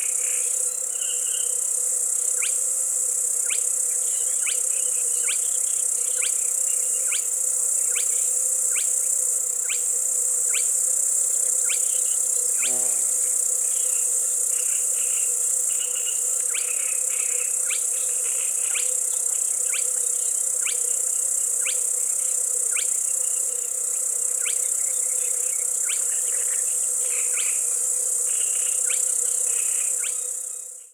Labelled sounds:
Spotted Crake (Porzana porzana)
- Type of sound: song